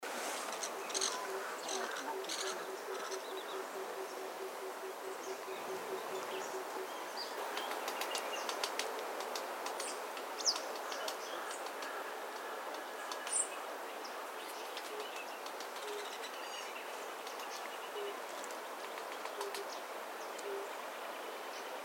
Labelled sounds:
Abyssinian Woodpecker (Dendropicos abyssinicus)
- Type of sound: call, drumming
- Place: Arsi, Oromia, Ethiopia
- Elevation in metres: 2000
- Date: 2015-01-22 07:21
- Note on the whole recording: Male and female feeding close together on tree and, quite unobtrusively, low in bramble bushes